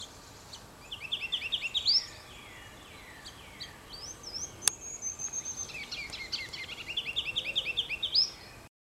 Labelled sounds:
Ruby-crowned Kinglet (Corthylio calendula)
- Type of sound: song
- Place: Massachusetts (near Concord), Middlesex County, Massachusetts, United States
- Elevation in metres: 50
- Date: 2017-04-19 06:00
- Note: The same bird as in XC365225 and XC365227